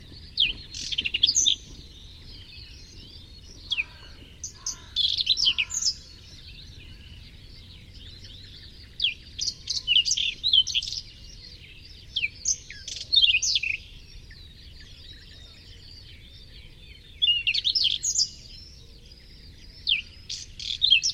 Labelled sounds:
Whinchat (Saxicola rubetra)
- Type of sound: song
- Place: Grystaviken, Enköping, Uppsala län, Sweden
- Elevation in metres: 0
- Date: 2017-05-19 03:45